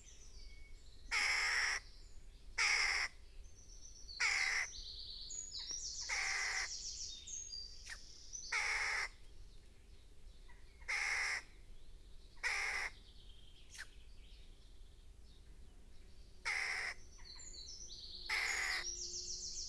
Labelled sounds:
Western Jackdaw (Coloeus monedula)
- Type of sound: call